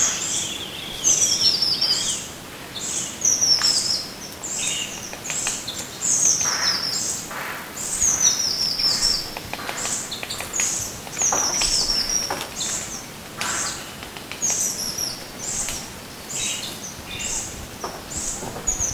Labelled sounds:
Chestnut-capped Flycatcher (Erythrocercus mccallii)